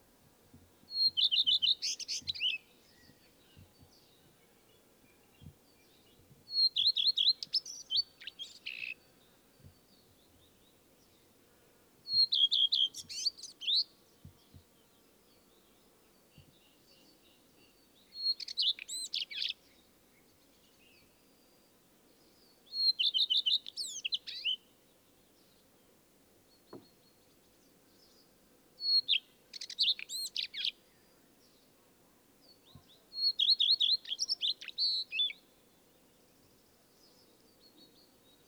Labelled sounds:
Common Redstart (Phoenicurus phoenicurus)
- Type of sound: song
- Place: Gmina Gródek (near Gobiaty), Powiat białostocki, Podlaskie, Poland
- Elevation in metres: 140
- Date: 2022-08-19 16:30
- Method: in the hand